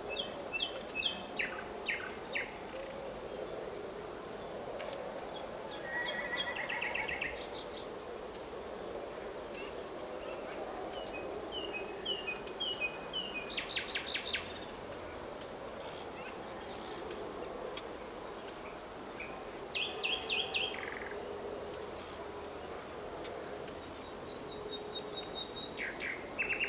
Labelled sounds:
Common Nightingale (Luscinia megarhynchos)
- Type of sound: song